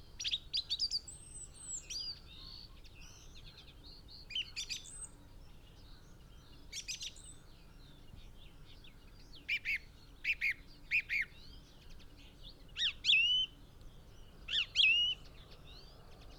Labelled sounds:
Song Thrush (Turdus philomelos)
- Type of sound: song